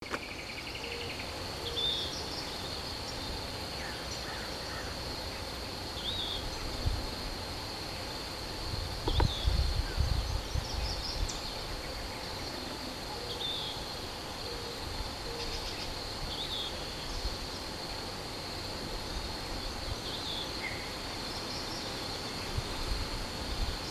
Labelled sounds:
Western Wood Pewee (Contopus sordidulus)
- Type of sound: call
- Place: Rocky Mountains (near Española), Rio Arriba County, New Mexico, United States
- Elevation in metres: 1700
- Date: 2019-06-02 09:00
- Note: Riparian woods near the Rio Grande. Recording cropped and amplified. Some kind of flycatcher? I don't know whether to call it a song or a call